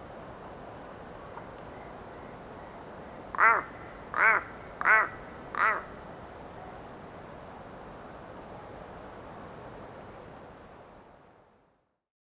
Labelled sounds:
Large-billed Crow (Corvus macrorhynchos)
- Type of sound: call